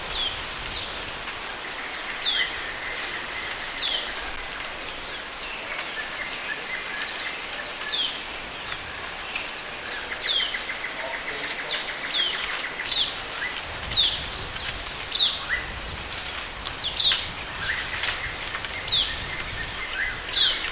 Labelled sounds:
Ashy-bellied White-eye (Zosterops citrinella)
- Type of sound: call
- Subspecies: albiventris
- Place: Leti Moa Lakor, Maluku Barat Daya, Maluku, Indonesia
- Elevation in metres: 90
- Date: 2014-10-14 16:30